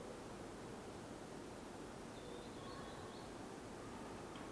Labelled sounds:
Green Sandpiper (Tringa ochropus)
- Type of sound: call, flight call, nocturnal flight call
- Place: Filey, North Yorkshire, England, United Kingdom
- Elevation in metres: 40
- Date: 2022-04-30 23:34